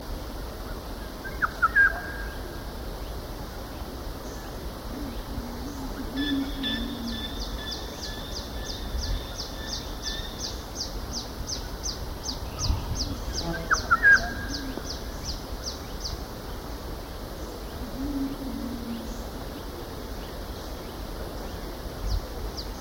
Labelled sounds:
Brown Oriole (Oriolus szalayi)
- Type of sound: song
- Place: Waropen Atas, Papua, Indonesia
- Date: 2007-05-03 12:00